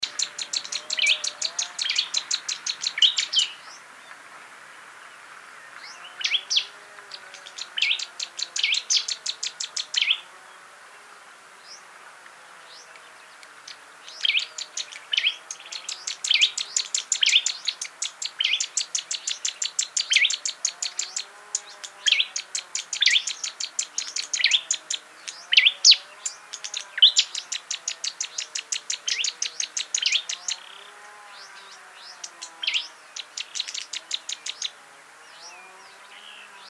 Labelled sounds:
Singing Cisticola (Cisticola cantans)
- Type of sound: song
- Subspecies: pictipennis
- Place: Kijabe, Kenya
- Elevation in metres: 2000
- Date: 2018-11-29 09:12